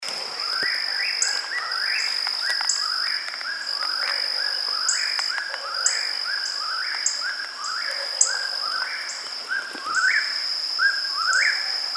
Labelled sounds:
Eastern Whip-poor-will (Antrostomus vociferus)
- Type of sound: call, song
- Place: Saint Gabriel, Iberville Par., LA, United States
- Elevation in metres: 20
- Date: 2012-03-14 19:35
- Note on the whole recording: Natural vocalizations from two or three birds in subcanopy of disturbed bottomland deciduous forest. These birds wintered locally, and were seen only when flying between perches